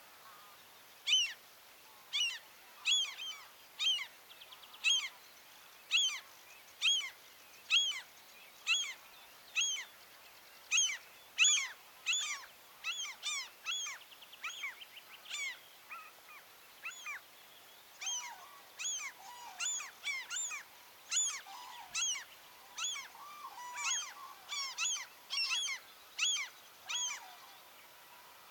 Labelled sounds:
Common Gull (Larus canus)
- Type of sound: alarm call